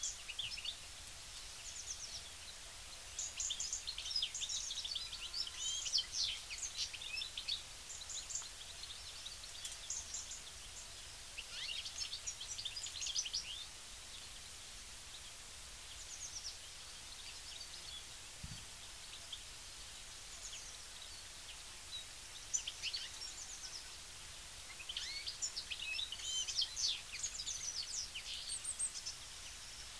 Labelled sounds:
European Goldfinch (Carduelis carduelis)
- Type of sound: song